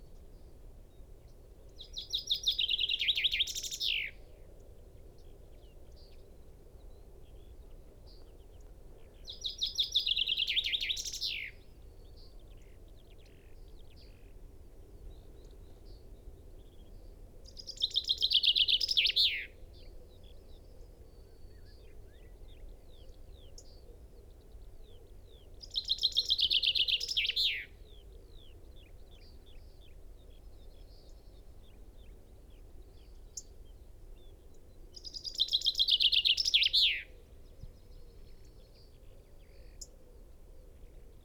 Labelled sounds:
Common Chaffinch (Fringilla coelebs)
- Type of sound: song